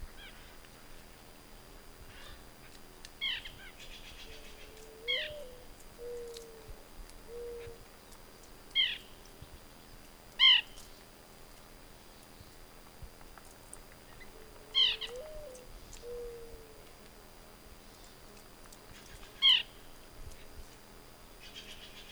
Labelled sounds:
White-breasted Nuthatch (Sitta carolinensis)
- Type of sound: call